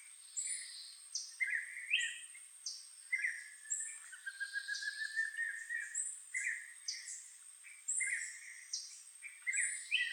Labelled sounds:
Greyish Mourner (Rhytipterna simplex)
- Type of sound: veper song